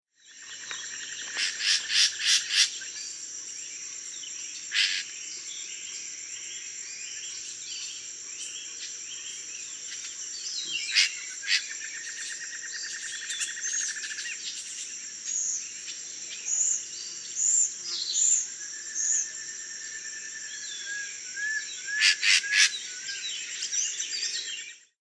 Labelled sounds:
Red-throated Ant Tanager (Habia fuscicauda)
- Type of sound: call
- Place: La Selva biological station, Heredia, Costa Rica
- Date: 2010-03-13 07:30
- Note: (Background: Fasciated Antshrike, Barred Antshrike, Yellow-olive Flycatcher)